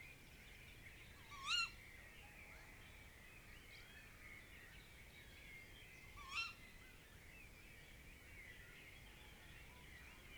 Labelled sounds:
Little Owl (Athene noctua)